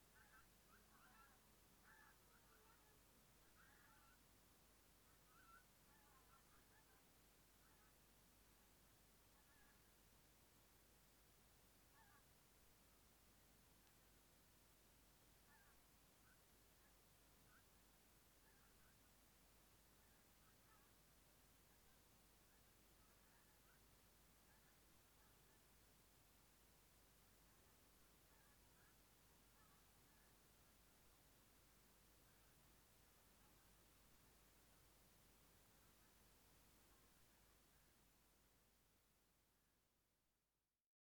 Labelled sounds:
Pink-footed Goose (Anser brachyrhynchus)
- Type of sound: nocturnal flight call